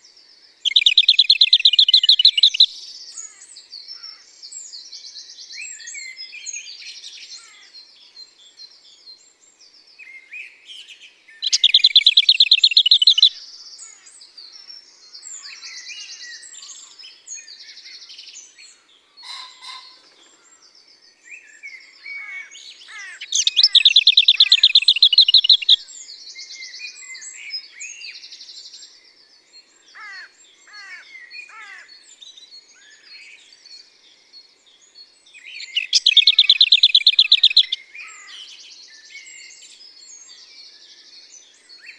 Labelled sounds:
Lesser Whitethroat (Curruca curruca)
- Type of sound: song